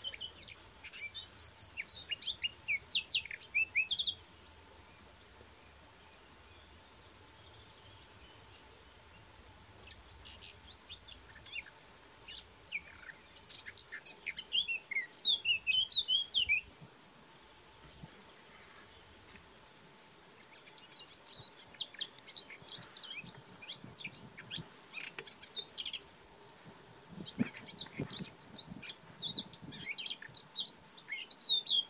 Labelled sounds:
Eurasian Blackcap (Sylvia atricapilla)
- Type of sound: song